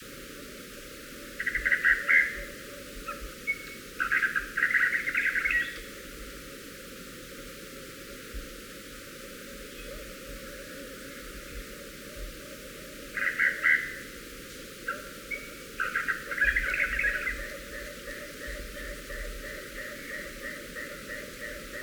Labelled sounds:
Little Greenbul (Eurillas virens)
- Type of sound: song
- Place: Suni camp, Chita Forest, southern Udzungwa Scarp, Tanzania
- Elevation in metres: 1502
- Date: 2019-07-10 14:36